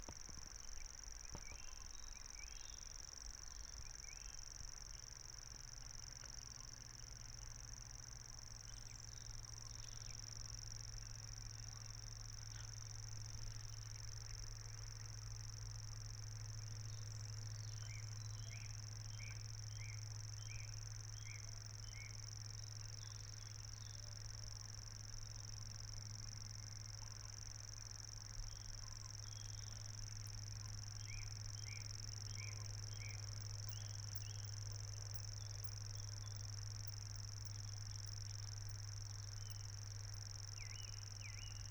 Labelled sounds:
Common Grasshopper Warbler (Locustella naevia)
- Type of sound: song
- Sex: male
- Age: adult
- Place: Bratislava, Bratislava IV, Bratislava Region, Slovakia
- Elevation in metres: 140
- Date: 2023-04-29 20:00
- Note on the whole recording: ruderal vegetation along the cyclic path, clear sky, no wind, +17 degrees Celsius, high-passed